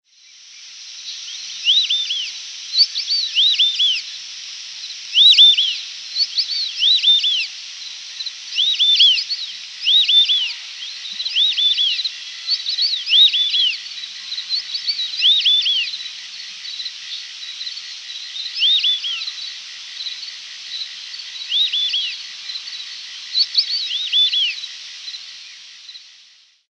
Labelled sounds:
White-faced Whistling Duck (Dendrocygna viduata)
- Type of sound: song
- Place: Saladillo, Buenos Aires, Argentina
- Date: 2003-12-30